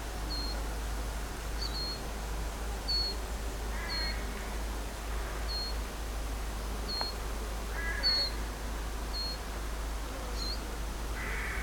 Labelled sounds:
Common Chiffchaff (Phylloscopus collybita)
- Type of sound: call